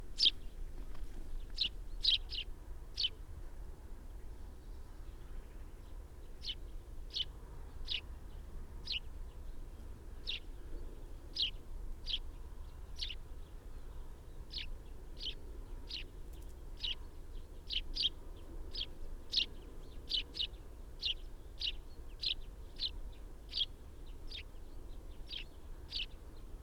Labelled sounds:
Eurasian Tree Sparrow (Passer montanus)
- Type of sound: call
- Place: Ryedale District (near West Lutton), North Yorkshire, England, United Kingdom
- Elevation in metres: 90
- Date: 2014-01-11 08:46